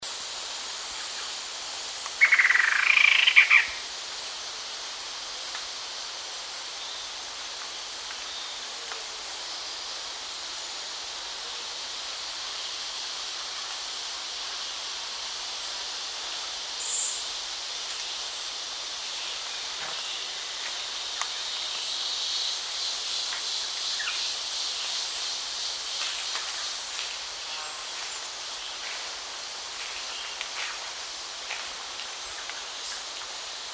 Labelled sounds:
Rusty-winged Antwren (Herpsilochmus frater)
- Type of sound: song
- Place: Flexeiras, AL. Near telecom tower, Brazil
- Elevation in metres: 300
- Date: 1998-03-21 08:23